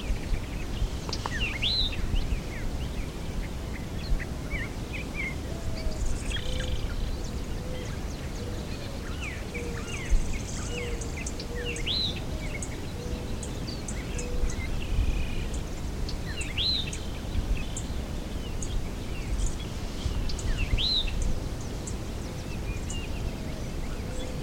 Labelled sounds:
White-eyed Vireo (Vireo griseus)
- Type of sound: song